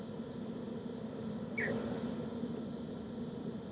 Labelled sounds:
Green Heron (Butorides virescens)
- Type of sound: nocturnal flight call
- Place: 3914 McKinley Street NW (Home 2022-Present), United States
- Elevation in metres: 100
- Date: 2023-10-02 06:08